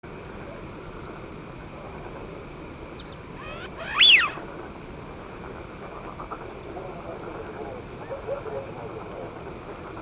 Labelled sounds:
Eurasian Wigeon (Mareca penelope)
- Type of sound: call
- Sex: male
- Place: Sibirtsevo, Chernigovskiy rayon, Primorskiy kray, Russian Federation
- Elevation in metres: 70
- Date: 2015-05-04 21:30